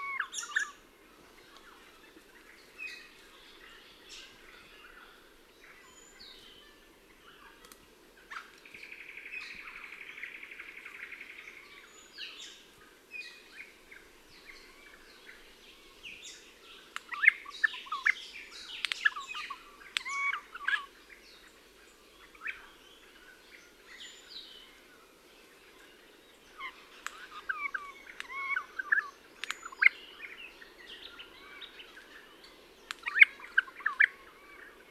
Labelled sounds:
Regent Honeyeater (Anthochaera phrygia)